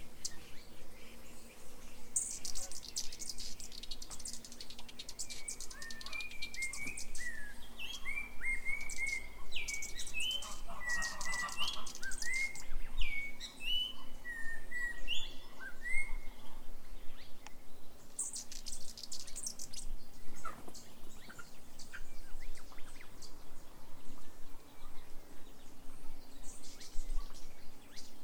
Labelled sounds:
Yellow-backed Oriole (Icterus chrysater)
- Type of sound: song